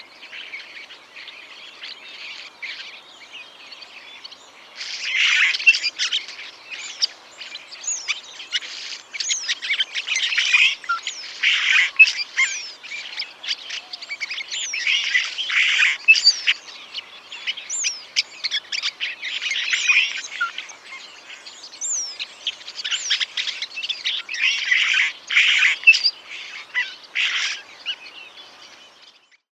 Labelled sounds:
Cape Sugarbird (Promerops cafer)
- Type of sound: song